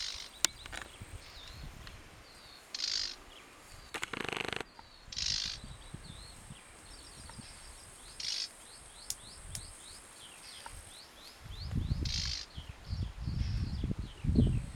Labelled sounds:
Sedge Warbler (Acrocephalus schoenobaenus)
- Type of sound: call